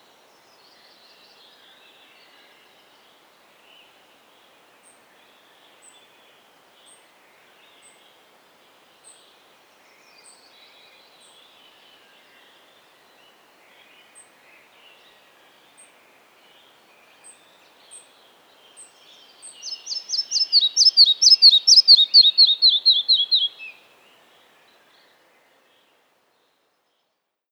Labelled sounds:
Red-breasted Flycatcher (Ficedula parva)
- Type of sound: song